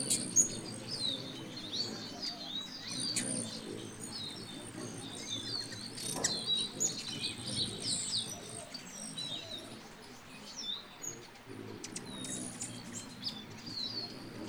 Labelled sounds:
Rufous Hummingbird (Selasphorus rufus)
- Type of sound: call